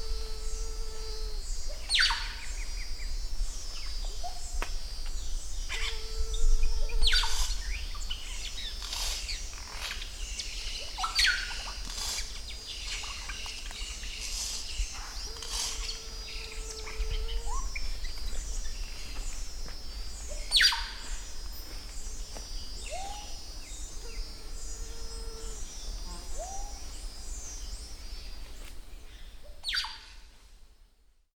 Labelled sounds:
Casqued Oropendola (Cacicus oseryi)